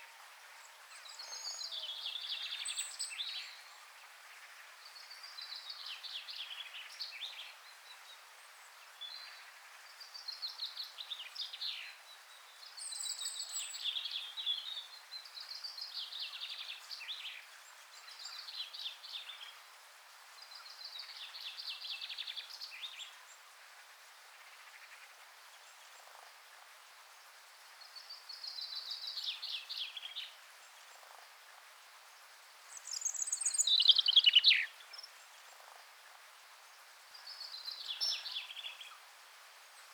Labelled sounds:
Common Chaffinch (Fringilla coelebs)
- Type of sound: song